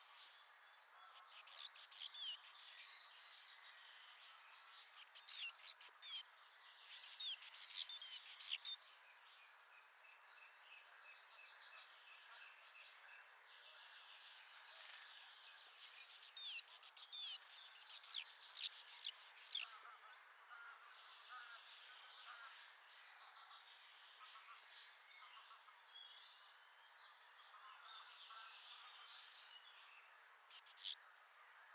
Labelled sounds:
Great Tit (Parus major)
- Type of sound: subsong?
- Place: Rudö, Västerås, Sweden
- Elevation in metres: 10
- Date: 2015-05-03 05:20
- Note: Strange, very faint calls from one of two birds feeding in a birch at the edge of the forest